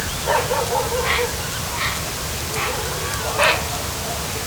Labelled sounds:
Grey Heron (Ardea cinerea)
- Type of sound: flight call, nocturnal flight call
- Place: Kabansky District, Buryatiya Republits, Russian Federation
- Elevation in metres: 460
- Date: 2019-06-22 00:00